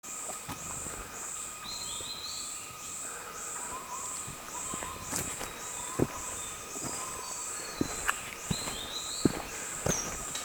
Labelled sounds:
Grey-headed Canary-flycatcher (Culicicapa ceylonensis)
- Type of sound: song
- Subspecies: calochrysea
- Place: Tatkon, Yamethin, Naypyidaw Union Territory, Myanmar
- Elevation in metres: 440
- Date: 2015-10-28 09:00